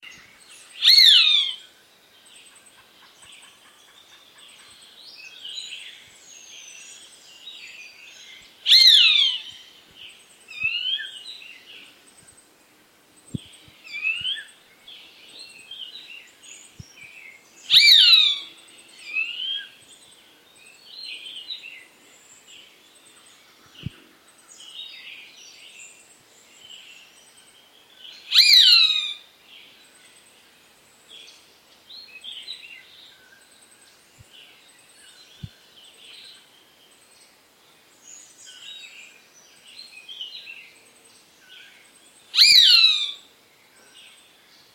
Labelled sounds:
Roadside Hawk (Rupornis magnirostris)
- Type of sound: call
- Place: Wilson Botanical Garden, Las Cruces, Puntaneras, Costa Rica
- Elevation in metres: 1200
- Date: 2014-03-26 06:00